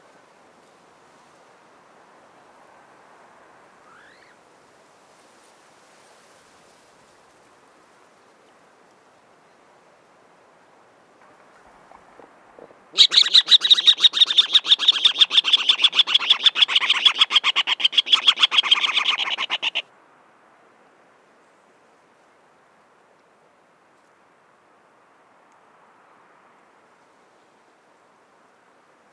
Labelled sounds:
Ecuadorian Rail (Rallus aequatorialis)
- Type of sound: song